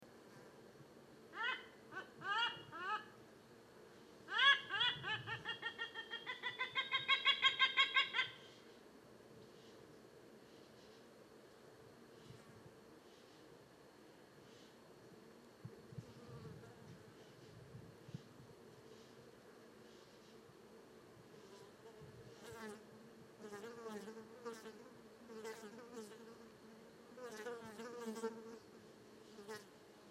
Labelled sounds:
Cooper's Hawk (Accipiter cooperii)
- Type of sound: bark series
- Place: San Bernardino National Wildlife Refuge, Cochise County, Arizona, United States
- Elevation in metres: 1100
- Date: 2020-10-04 10:11